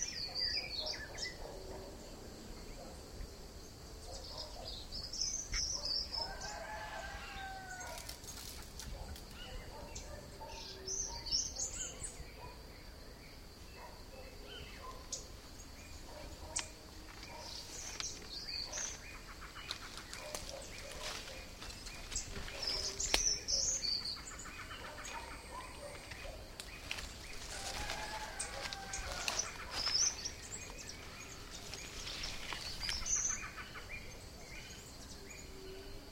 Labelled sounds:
Black-throated Green Warbler (Setophaga virens)
- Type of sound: song